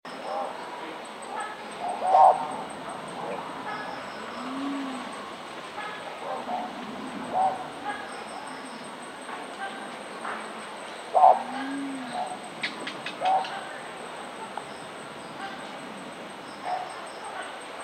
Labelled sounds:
Mantanani Scops Owl (Otus mantananensis)
- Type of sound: song
- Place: Palawan; Honda Bay, Pandan Island, Philippines
- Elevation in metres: 3
- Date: 2010-04-23